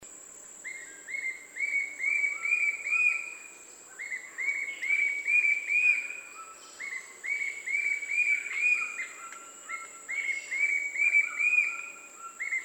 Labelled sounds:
Bright-rumped Attila (Attila spadiceus)
- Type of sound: song
- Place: Cristalino Jungle Lodge, MT, Brazil
- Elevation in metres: 260
- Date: 2003-11-29 09:08
- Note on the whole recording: Cachoeira do Limão - track through terra firme forest. Probably the same bird recorded in XC201189